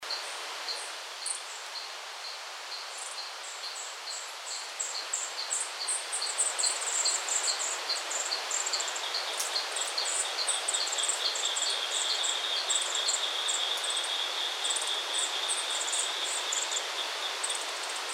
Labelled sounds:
Spectacled Tetraka (Xanthomixis zosterops)
- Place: Ranomafana trail, Ranomafana NP, Fianarantsoa Prov., Madagascar
- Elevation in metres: 900
- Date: 2008-11-17 09:00
- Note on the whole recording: Calls and song from group of adults and begging young